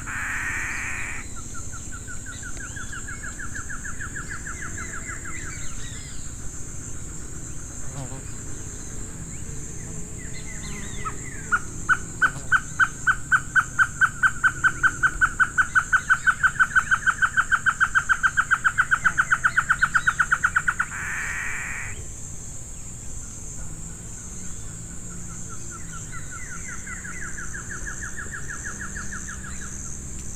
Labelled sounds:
Great Antshrike (Taraba major)
- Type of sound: song